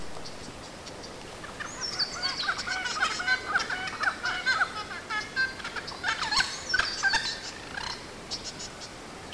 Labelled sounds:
Noisy Friarbird (Philemon corniculatus)
- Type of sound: call
- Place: Springvale Road, Wondecla, Queensland, Australia
- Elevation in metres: 950
- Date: 2020-11-29 10:30